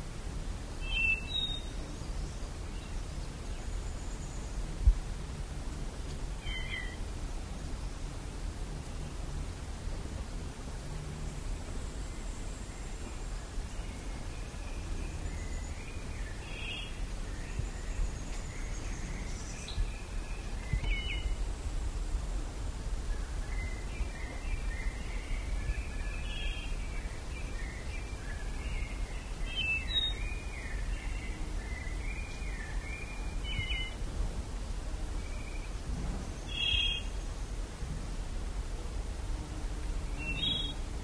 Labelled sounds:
Plumbeous Tyrant (Knipolegus cabanisi)
- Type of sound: song